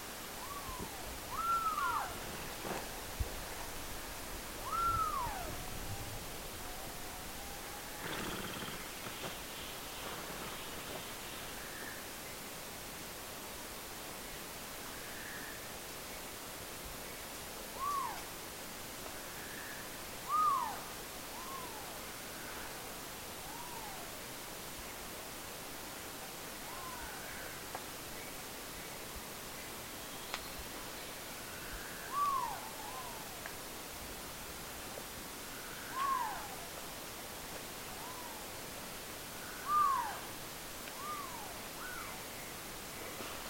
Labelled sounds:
Bar-tailed Trogon (Apaloderma vittatum)
- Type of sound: call